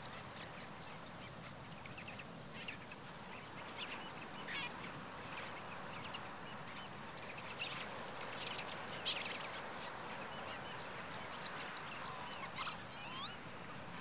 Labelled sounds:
Northern Lapwing (Vanellus vanellus)
- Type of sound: nocturnal flight call